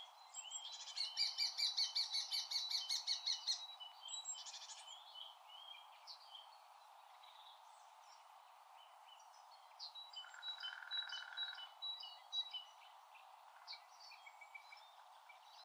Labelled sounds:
Lesser Spotted Woodpecker (Dryobates minor)